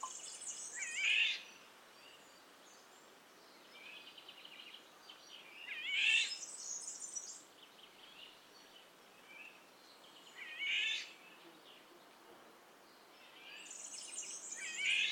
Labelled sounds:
Eurasian Golden Oriole (Oriolus oriolus)